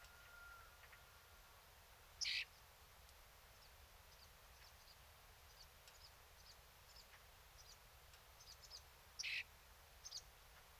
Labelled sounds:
Corn Bunting (Emberiza calandra)
- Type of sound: call